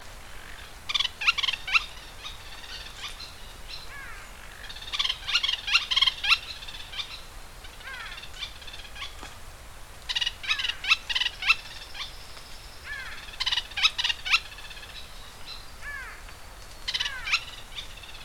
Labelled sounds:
Rufous-capped Spinetail (Synallaxis ruficapilla)
- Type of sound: song
- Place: Serra da Graciosa, Paraná, Brazil
- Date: 2004-08-11 06:30
- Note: ID certainty 100%. (Archiv. tape 335 side A track 2 seq. B)